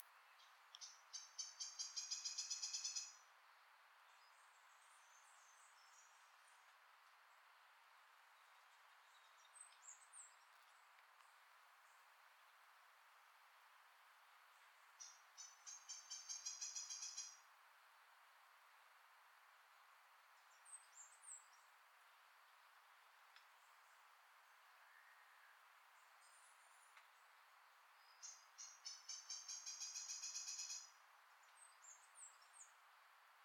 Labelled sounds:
Lineated Foliage-gleaner (Syndactyla subalaris)
- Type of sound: song
- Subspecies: subalaris
- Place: Mindo (near San Carlos), Cantón San Miguel de Los Bancos, Pichincha, Ecuador
- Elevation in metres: 1500
- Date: 2023-08-17 08:00